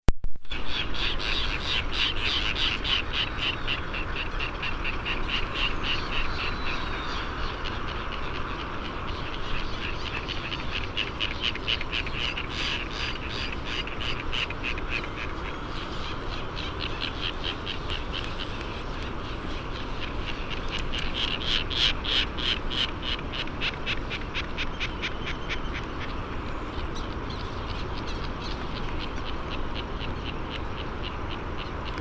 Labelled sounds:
White Tern (Gygis alba)
- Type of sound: call
- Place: United States Sand Island Midway Atoll, United States
- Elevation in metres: 10
- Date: 2012-03-17 05:58